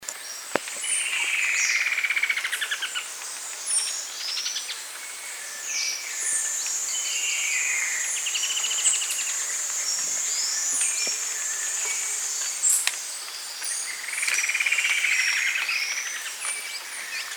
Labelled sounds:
Black-capped Antwren (Herpsilochmus atricapillus)
- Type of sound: call, song
- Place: Serra de Baturité, Ceará, Brazil
- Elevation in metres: 800
- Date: 2013-01-14 15:30
- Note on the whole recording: Song and calls from same trio as in XC121912. Perched about 15m up in small tree at edge. Male was a gray-breasted type, female did not seem particularly strongly tawny on face. Female seems to have a lower-pitched voice than the other two, the highest voice probably from young. Recorded well after playback